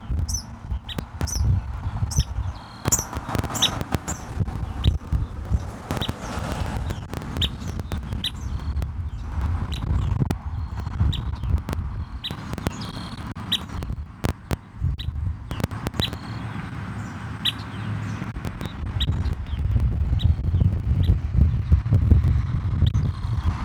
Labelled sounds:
Scissor-tailed Flycatcher (Tyrannus forficatus)
- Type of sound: call
- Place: 10 (near Bossier City), Bossier Parish, Louisiana, United States
- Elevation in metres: 50
- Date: 2015-05-31 07:15
- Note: Fol Warbling Vireo XC323699. First loud call in cut is Eastern kingbird (throughout cut also), followed by "pip" calls of target bird repeated throughout